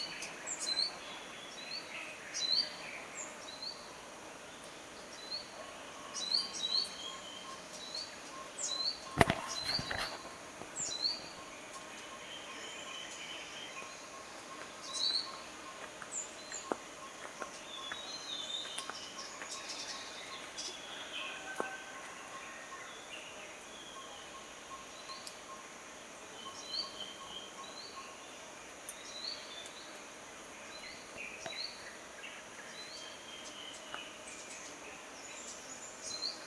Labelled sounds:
Collared Sunbird (Hedydipna collaris)
- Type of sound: masl approx call
- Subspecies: garguensis
- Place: Kakamega Forest, Kenya
- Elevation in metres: 1600
- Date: 2023-04-12 08:30